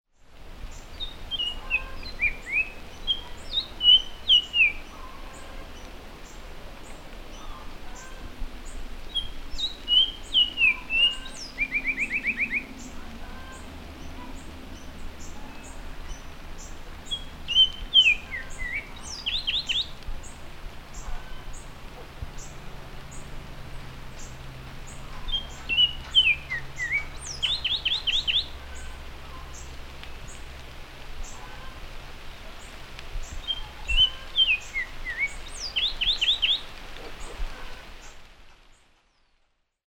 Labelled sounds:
Black-thighed Grosbeak (Pheucticus tibialis)
- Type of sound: song
- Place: Casa Tangara dowii - for birdwatching, Provincia de Cartago, Costa Rica
- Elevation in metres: 2000
- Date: 2019-07-15 14:20
- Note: Song from male, delivered from the top of an isolated, tall tree covered in bromeliads at the edge of forest and cleared area